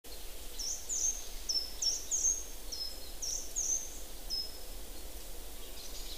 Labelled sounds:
Short-toed Treecreeper (Certhia brachydactyla)
- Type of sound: call
- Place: arroyo algarbe, hinojos, huelva, andalucía, Spain
- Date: 2016-09-20